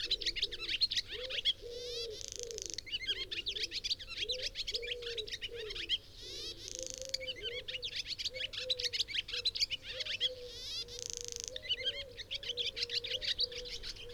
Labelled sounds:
Barn Swallow (Hirundo rustica)
- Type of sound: song
- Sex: male
- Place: Ryedale District (near Helperthorpe), North Yorkshire, England, United Kingdom
- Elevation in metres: 80
- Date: 2014-08-04 05:55